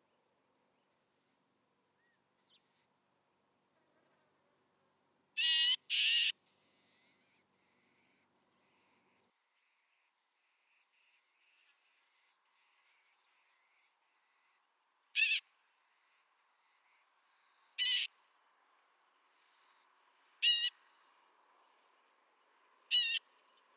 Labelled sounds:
Loggerhead Shrike (Lanius ludovicianus)